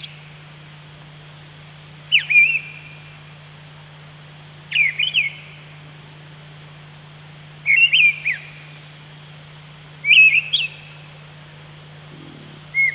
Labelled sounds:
Mistle Thrush (Turdus viscivorus)
- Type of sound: song